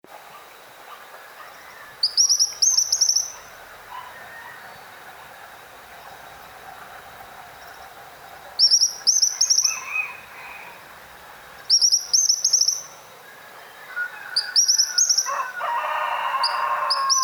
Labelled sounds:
Tropical Kingbird (Tyrannus melancholicus)
- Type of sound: song
- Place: Biohostal Mindo Cloud Forest, Mindo, Pichincha, Ecuador
- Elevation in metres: 1300
- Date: 2017-11-20 05:00
- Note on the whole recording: About 30ft away calling from a wire under a streetlight, about 1 hour before dawn. Sounds of civilization, including roosters in the background